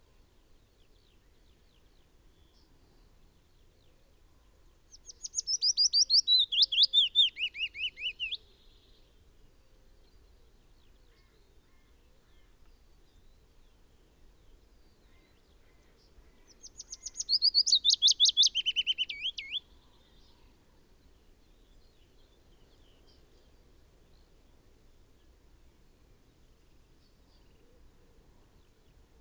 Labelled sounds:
Willow Warbler (Phylloscopus trochilus)
- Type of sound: song